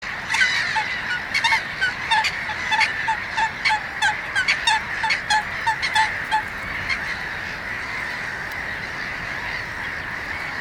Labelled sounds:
Eurasian Coot (Fulica atra)
- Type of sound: call
- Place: Alatyrsky District, Chuvashia, Russian Federation
- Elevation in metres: 80
- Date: 2016-04-10 05:00